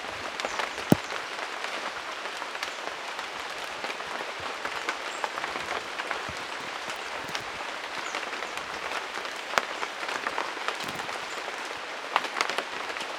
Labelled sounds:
Chapman's Bristle Tyrant (Pogonotriccus chapmani)
- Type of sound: call